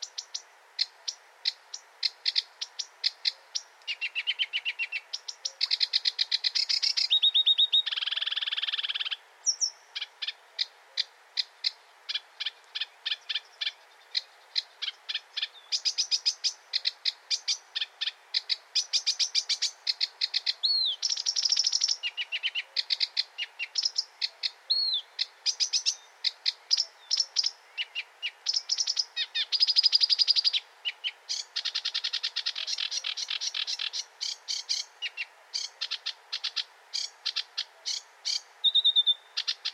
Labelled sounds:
Sedge Warbler (Acrocephalus schoenobaenus)
- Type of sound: song